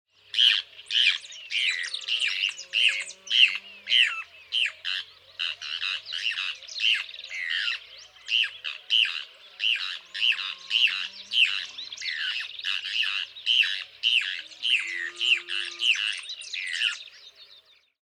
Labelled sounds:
Brown Cacholote (Pseudoseisura lophotes)
- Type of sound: call
- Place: North-east of La Para, Mar Chiquita, Córdoba, Argentina
- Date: 2013-10-29 07:00